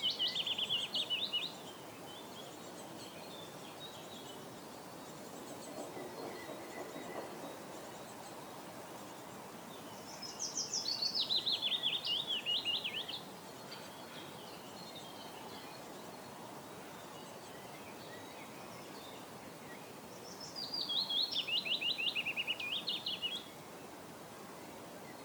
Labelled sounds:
Willow Warbler (Phylloscopus trochilus)
- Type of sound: song